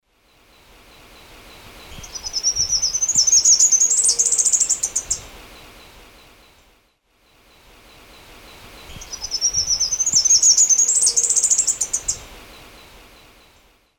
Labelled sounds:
Three-banded Warbler (Basileuterus trifasciatus)
- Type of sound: song
- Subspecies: nitidior
- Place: Loja: E of Catamayo, Ecuador
- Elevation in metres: 1770